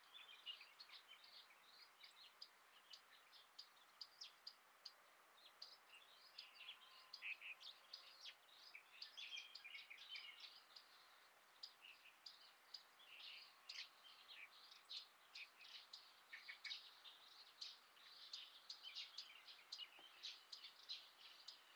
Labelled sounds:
White-rumped Munia (Lonchura striata)
- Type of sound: call